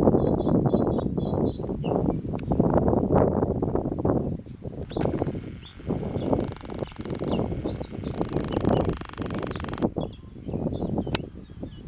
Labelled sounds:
Bluethroat (Luscinia svecica)
- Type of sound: song